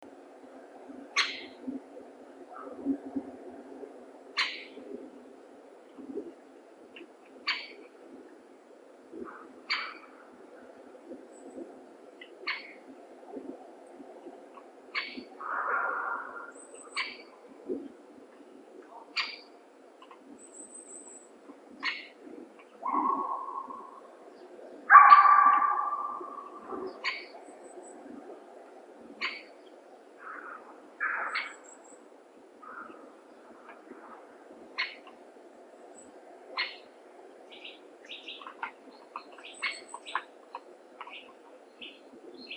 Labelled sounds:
Great Spotted Woodpecker (Dendrocopos major)
- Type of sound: alarm call
- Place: Augsburg, Siebenbrunn-Süd north, Germany
- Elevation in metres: 500
- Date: 2017-09-27 10:00